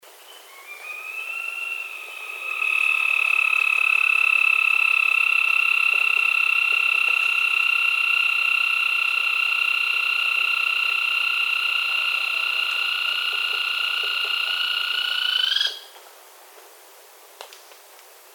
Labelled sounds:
Spillmann's Tapaculo (Scytalopus spillmanni)
- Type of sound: song
- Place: Tandayapa Valley, Pichincha, Ecuador
- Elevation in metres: 2250
- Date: 2001-02-10 09:00